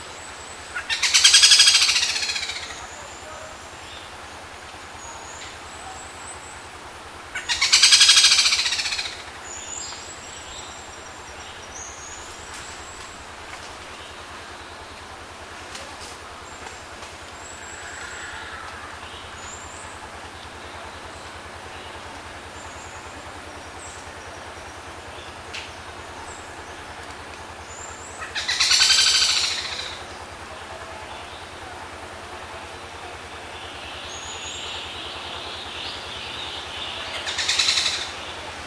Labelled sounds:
Yellow-billed Malkoha (Rhamphococcyx calyorhynchus)
- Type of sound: song
- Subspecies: calyorhynchus
- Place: Tambun, West Dumoga, North Sulawesi, Indonesia
- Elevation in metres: 160
- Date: 2013-09-22 09:30